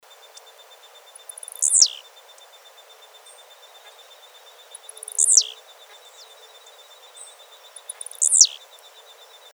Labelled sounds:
Blue-black Grassquit (Volatinia jacarina)
- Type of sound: song
- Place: Parque Estadual Mata dos Godoy, Brazil
- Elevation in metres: 600
- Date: 2014-09-09 08:35